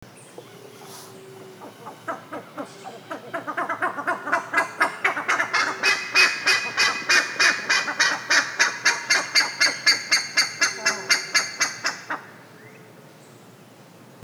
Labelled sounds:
Buff-necked Ibis (Theristicus caudatus)
- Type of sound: couple in copulation
- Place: Caconde, São Paulo, Brazil
- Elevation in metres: 900
- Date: 2020-08-25 06:30
- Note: FCF 02881